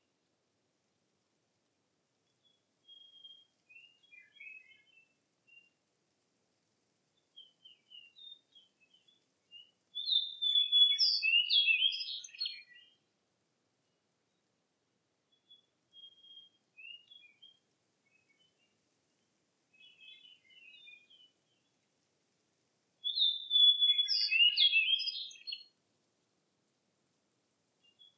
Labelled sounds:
Red Fox Sparrow (Passerella iliaca)
- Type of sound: song